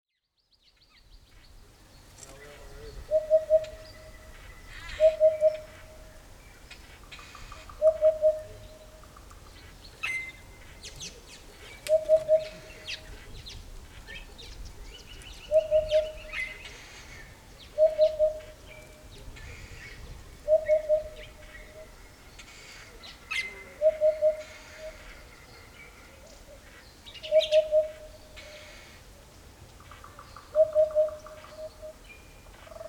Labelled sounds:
African Hoopoe (Upupa africana)
- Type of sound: song
- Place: Northern Tuli Game Reserve, Botswana
- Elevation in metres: 550
- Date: 2023-09-05 08:00